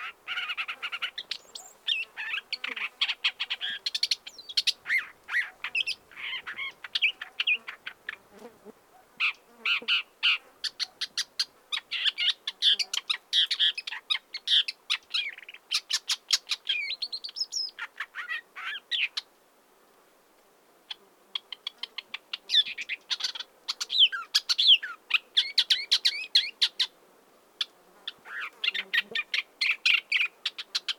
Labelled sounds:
Isabelline Shrike (Lanius isabellinus)
- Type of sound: song